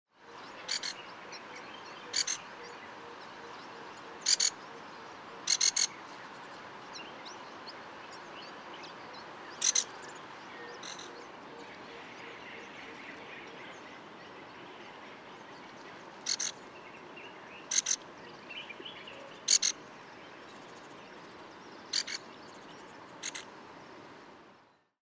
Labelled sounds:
Cardinal Woodpecker (Dendropicos fuscescens)